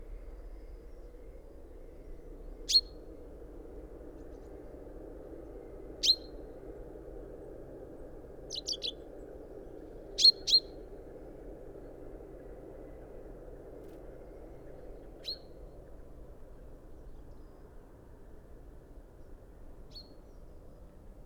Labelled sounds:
Common Chaffinch (Fringilla coelebs)
- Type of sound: song
- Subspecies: coelebs
- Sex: male
- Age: adult
- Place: Ryedale District, (near Helperthorpe), North Yorkshire, England, United Kingdom
- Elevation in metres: 80
- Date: 2020-02-05 07:17
- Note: Chaffinch call ... song ... parabolic ... not filtered ... background noise